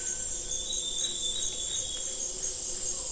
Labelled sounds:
Ferruginous-backed Antbird (Myrmoderus ferrugineus)
- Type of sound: song
- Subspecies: ferrugineus
- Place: Presidente Figueiredo, Cachoeira da Onca RPPN, Amazonas, Brazil
- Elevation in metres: 110
- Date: 2017-09-06 08:00